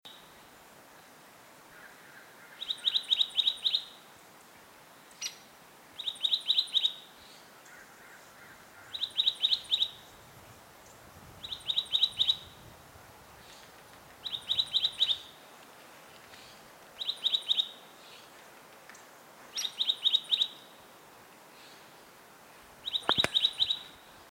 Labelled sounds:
Oak Titmouse (Baeolophus inornatus)
- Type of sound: song
- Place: California (near Pacific Grove), Monterey County, California, United States
- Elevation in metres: 40
- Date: 2016-09-02 08:00
- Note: Neighborhood in Pacific Grove with large trees